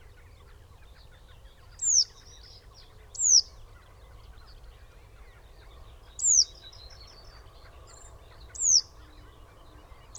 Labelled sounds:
Western Yellow Wagtail (Motacilla flava)